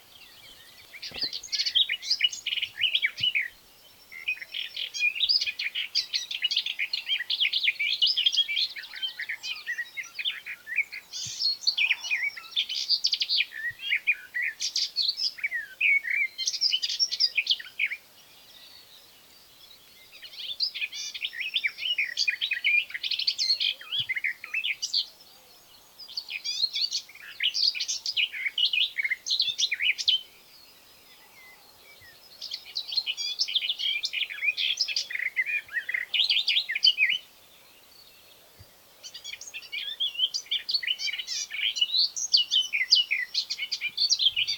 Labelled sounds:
Garden Warbler (Sylvia borin)
- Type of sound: song
- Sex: male
- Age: adult
- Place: Hemmet, Ringkøbing-Skjern Municipality, Central Denmark Region, Denmark
- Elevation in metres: 0
- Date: 2021-05-16 08:04